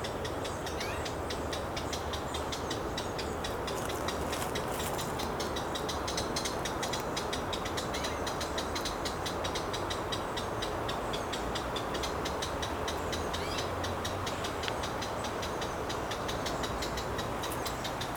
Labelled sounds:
Eurasian Wryneck (Jynx torquilla)
- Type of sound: alarm call